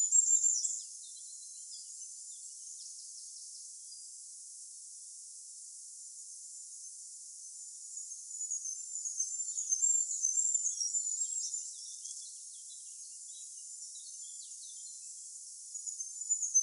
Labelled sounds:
Goldcrest (Regulus regulus)
- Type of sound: song